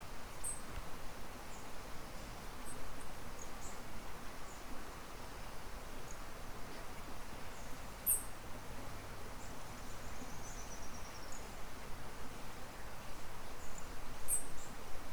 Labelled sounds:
Thick-billed Saltator (Saltator maxillosus)
- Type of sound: call
- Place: Sao Francisco de Paula National Forest, Brazil
- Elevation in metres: 900
- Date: 2015-06-22 17:00